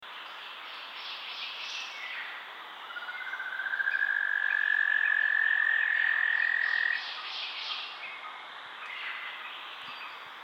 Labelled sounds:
Scaly-throated Honeyguide (Indicator variegatus)
- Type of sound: song
- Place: Uluguru Mts. Above Tegetero Mission, Tanzania
- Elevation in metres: 1300
- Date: 2017-10-12 12:45